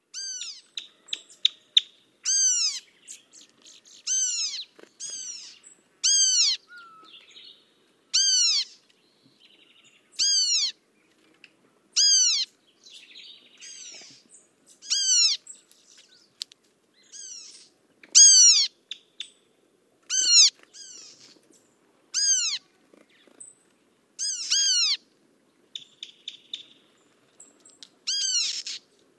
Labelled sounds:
Tropical Gnatcatcher (Polioptila plumbea)
- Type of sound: call
- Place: Raso da Catarina Ecological Station, Jeremoabo, Bahia., Brazil
- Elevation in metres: 480
- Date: 2017-03-14 07:30